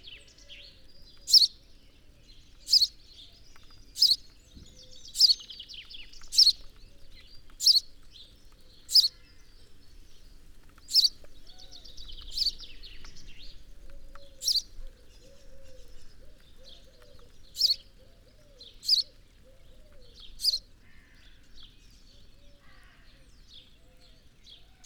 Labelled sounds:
Eurasian Tree Sparrow (Passer montanus)
- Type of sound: call